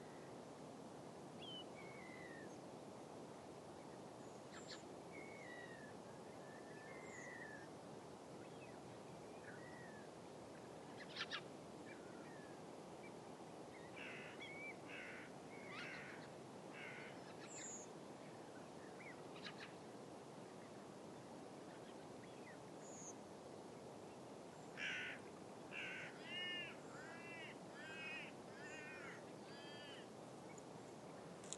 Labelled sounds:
Fieldfare (Turdus pilaris)
- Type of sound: flight call
- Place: Barleycove, County Cork, Ireland
- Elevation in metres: 0
- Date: 2022-12-11 07:30